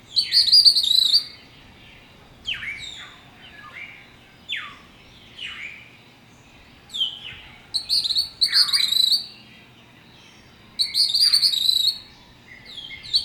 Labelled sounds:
Grey Kingbird (Tyrannus dominicensis)